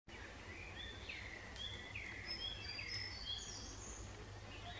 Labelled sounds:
Short-toed Treecreeper (Certhia brachydactyla)
- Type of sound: song
- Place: Żelechlin, Poland
- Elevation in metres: 110
- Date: 2018-06-14 20:00